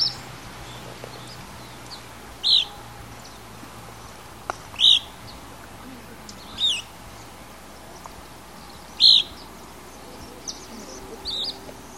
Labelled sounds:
Mountain Elaenia (Elaenia frantzii)
- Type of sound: dawn song